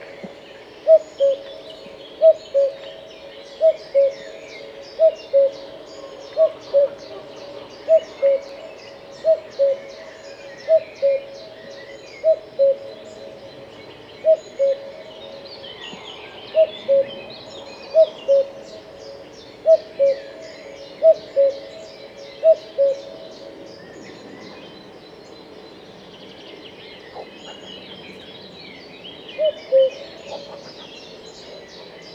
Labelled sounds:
Common Cuckoo (Cuculus canorus)
- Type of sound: song
- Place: Les Bréviaires, Yvelines, Île-de-France, France
- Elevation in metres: 170
- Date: 2018-04-28 07:00